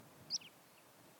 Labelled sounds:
Meadow Pipit (Anthus pratensis)
- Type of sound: flight call
- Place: Stolowe Mts. National Park, Kłodzko County, Lower Silesian Voivodeship, Poland
- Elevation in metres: 750
- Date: 2022-10-07 9:20
- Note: 1 bird